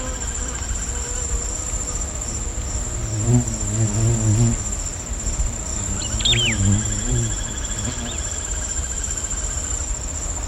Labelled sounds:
Wedge-tailed Grass Finch (Emberizoides herbicola)
- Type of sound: song